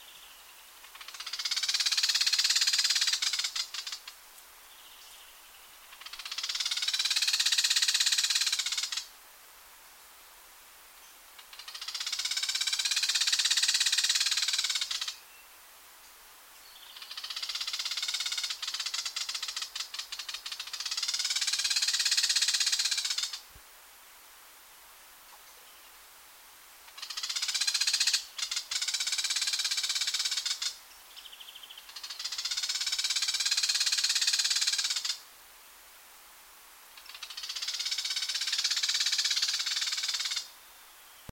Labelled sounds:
Buff-browed Foliage-gleaner (Syndactyla rufosuperciliata)
- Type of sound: song